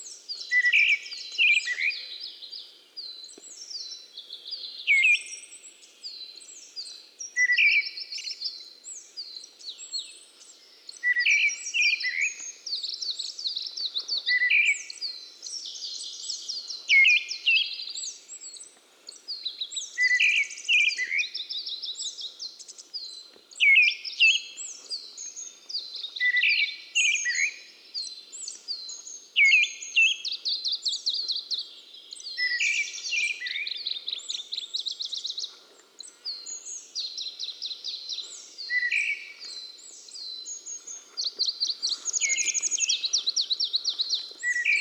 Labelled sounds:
Eyebrowed Thrush (Turdus obscurus)
- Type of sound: song
- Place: Slyudyansky District, Buryatia, Russian Federation
- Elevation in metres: 500
- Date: 2019-06-20 04:00